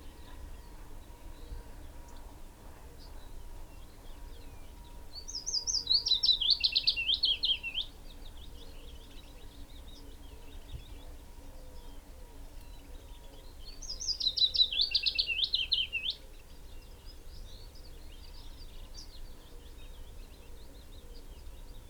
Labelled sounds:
Willow Warbler (Phylloscopus trochilus)
- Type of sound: song